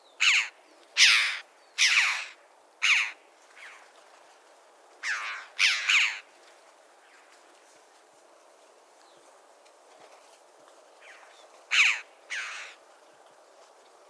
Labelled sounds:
Red-billed Chough (Pyrrhocorax pyrrhocorax)
- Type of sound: call